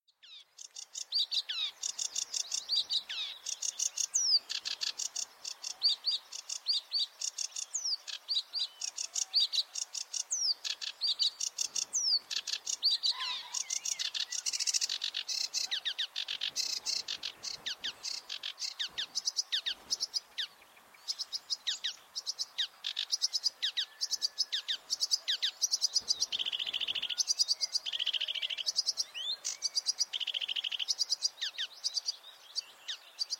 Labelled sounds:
Sedge Warbler (Acrocephalus schoenobaenus)
- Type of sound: song
- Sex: male
- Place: Low Newton-by-the-Sea, Northumberland, England, United Kingdom
- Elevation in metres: 10
- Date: 2016-05-29 11:00
- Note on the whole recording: Habitat: sandy grassland and scrub near pool. Weather: cool, breezy. Includes imitating swallow contact call during first portion; at 0:37 imitation of pied wagtail call